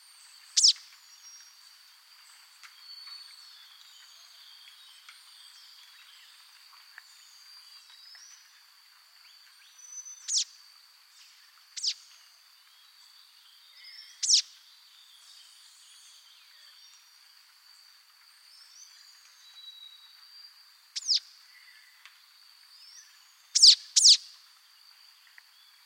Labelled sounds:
McGregor's Cuckooshrike (Malindangia mcgregori)
- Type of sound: call
- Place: New Bataan, Compostela Valley, Davao Region, Philippines
- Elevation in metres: 1100
- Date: 2016-03-28 07:00
- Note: different call than birds on Mt Kitanglad